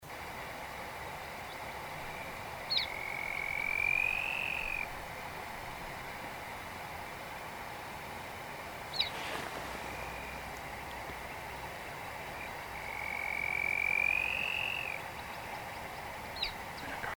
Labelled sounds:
Stripe-headed Antpitta (Grallaria andicolus)
- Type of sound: song
- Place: Abra Malaga (polilepys forest), Peru
- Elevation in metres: 3500
- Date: 2011-10-13 08:00